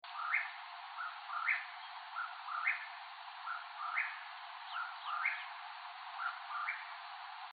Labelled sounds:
Mexican Whip-poor-will (Antrostomus arizonae)
- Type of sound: song
- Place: Santa Cruz, Santa Catarina, Nuevo León, Mexico
- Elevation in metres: 2500
- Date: 2021-05-08 06:33